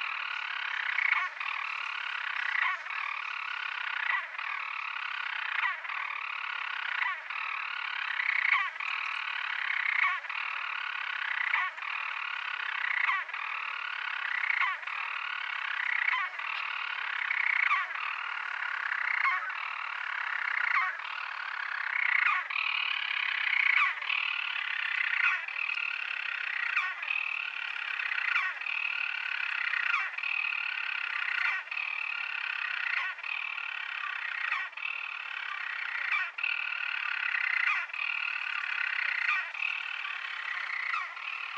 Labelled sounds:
European Storm Petrel (Hydrobates pelagicus)